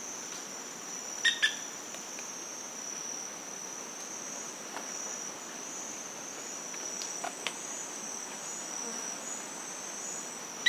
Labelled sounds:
Boat-billed Tody-Tyrant (Hemitriccus josephinae)